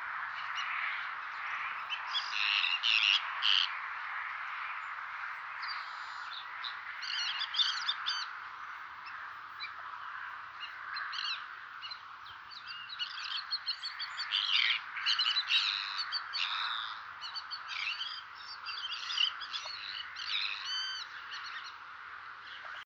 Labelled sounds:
Cabot's Tern (Thalasseus acuflavidus)
- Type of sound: flight call